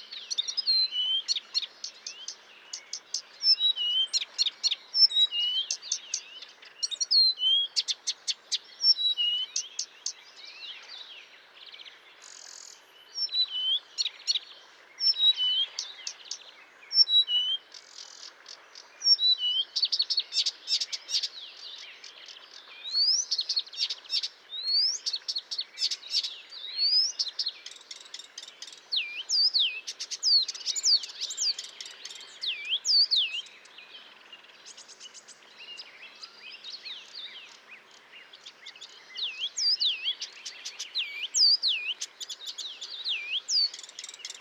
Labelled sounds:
Blyth's Reed Warbler (Acrocephalus dumetorum)
- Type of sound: song